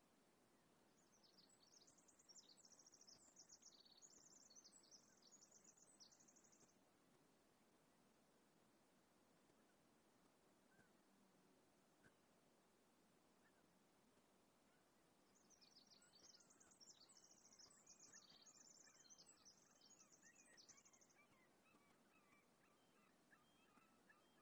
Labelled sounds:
Pacific Wren (Troglodytes pacificus)
- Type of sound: song